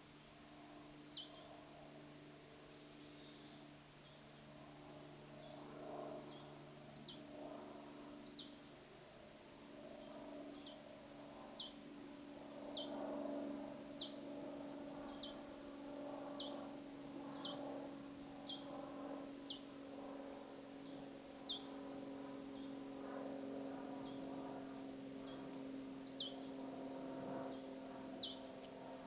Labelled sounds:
Common Chiffchaff (Phylloscopus collybita)